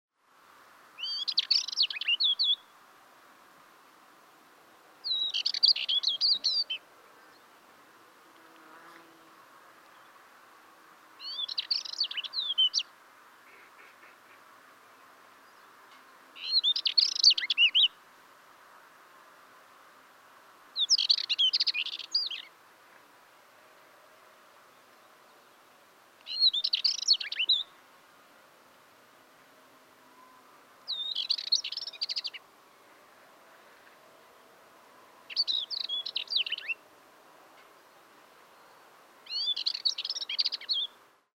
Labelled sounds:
Spectacled Warbler (Curruca conspicillata)
- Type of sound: song
- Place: Paul do Serra, Madeira, Portugal
- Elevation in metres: 1400
- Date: 2017-06-04 13:00